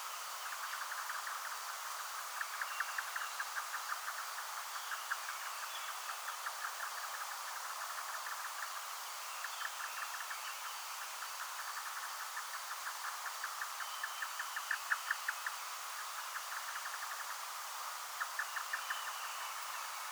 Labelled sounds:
Grey Nightjar (Caprimulgus jotaka)
- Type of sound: song